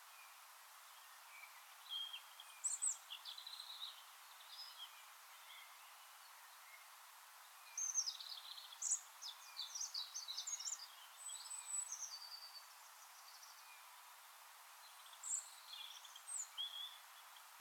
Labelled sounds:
European Robin (Erithacus rubecula)
- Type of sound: song